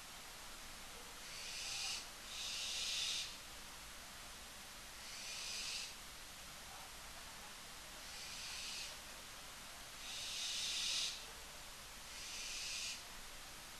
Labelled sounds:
Western Barn Owl (Tyto alba)
- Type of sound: begging call